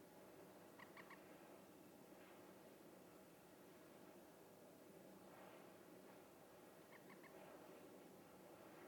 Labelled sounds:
Common Moorhen (Gallinula chloropus)
- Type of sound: nocturnal flight call
- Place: Pó, Bombarral, Leiria, Portugal
- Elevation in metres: 40
- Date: 2020-08-25 05:18